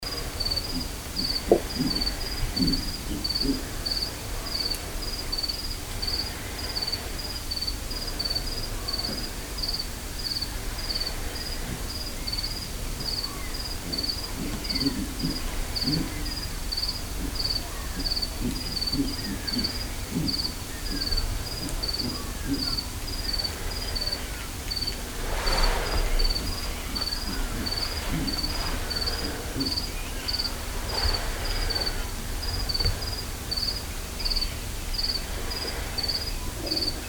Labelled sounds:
Verreaux's Eagle-Owl (Bubo lacteus)
- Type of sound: call
- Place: Hwange, Matabeleland North Province, Zimbabwe
- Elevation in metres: 1000
- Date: 2017-09-23 05:30